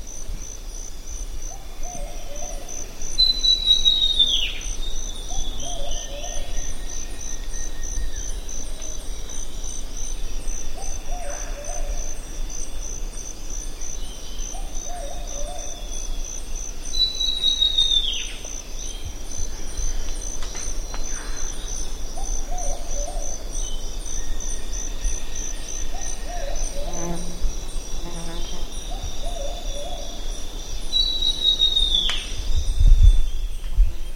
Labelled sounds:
Southern Chestnut-tailed Antbird (Sciaphylax hemimelaena)
- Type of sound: song